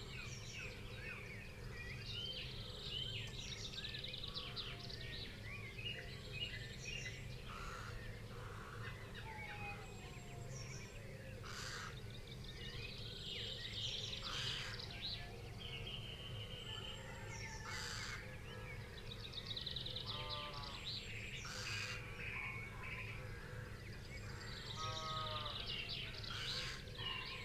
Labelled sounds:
Little Owl (Athene noctua)
- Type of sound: call